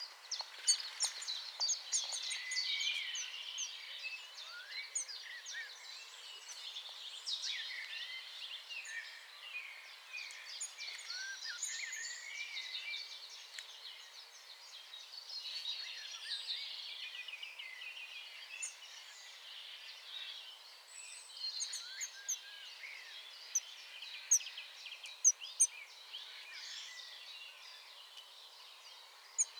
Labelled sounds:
Common Chaffinch (Fringilla coelebs)
- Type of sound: alarm call, high tsii call
- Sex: female
- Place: Les Bréviaires, Yvelines, Île-de-France, France
- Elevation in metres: 170
- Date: 2019-03-30 07:00